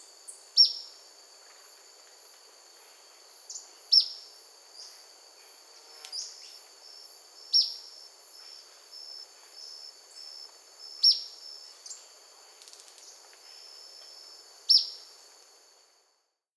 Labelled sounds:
Ornate Flycatcher (Myiotriccus ornatus)
- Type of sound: call
- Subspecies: phoenicurus
- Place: Wild Sumaco, Napo, Ecuador
- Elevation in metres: 1700
- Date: 2017-10-18 10:00